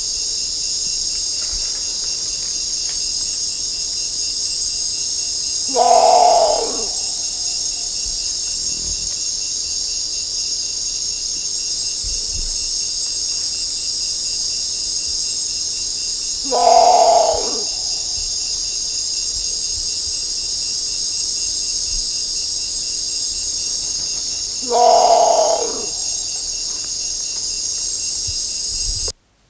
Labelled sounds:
Great Potoo (Nyctibius grandis)
- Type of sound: song